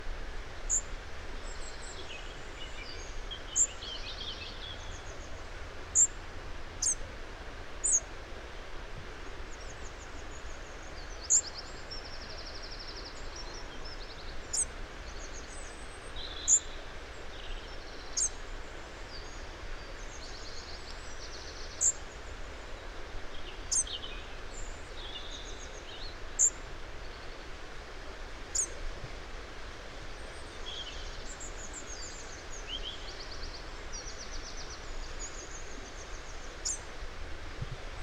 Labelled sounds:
Spotted Flycatcher (Muscicapa striata)
- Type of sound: song
- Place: Coronation Plantation, Ireland
- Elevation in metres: 320
- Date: 2021-05-26 9:00